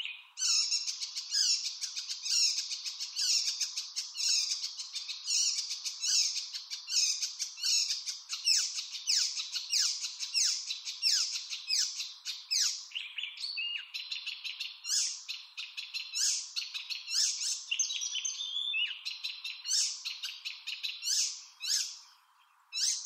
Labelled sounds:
Icterine Warbler (Hippolais icterina)
- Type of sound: song